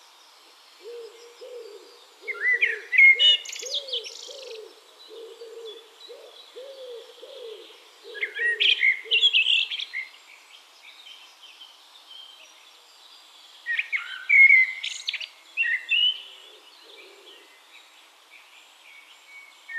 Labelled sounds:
Common Blackbird (Turdus merula)
- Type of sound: song